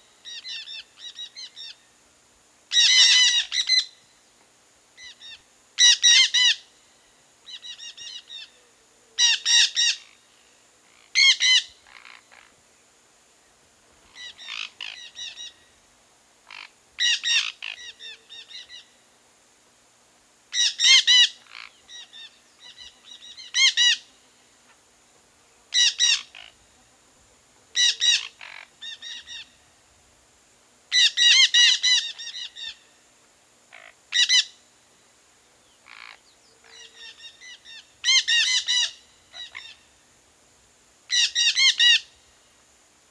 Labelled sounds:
Jandaya Parakeet (Aratinga jandaya)